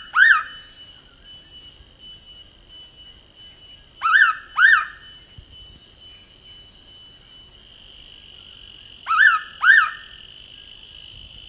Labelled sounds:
Mangrove Pitta (Pitta megarhyncha)
- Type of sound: song